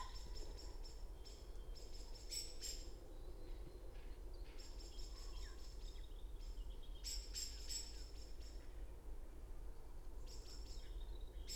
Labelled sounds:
Common Pheasant (Phasianus colchicus)